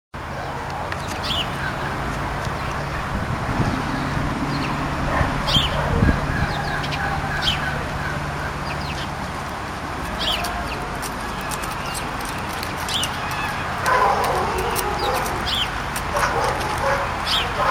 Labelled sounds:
House Sparrow (Passer domesticus)
- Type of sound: call
- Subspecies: domesticus
- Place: Toky, Pidvolochys'kyi district, Ternopil's'ka oblast, Ukraine
- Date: 2017-02-25 11:43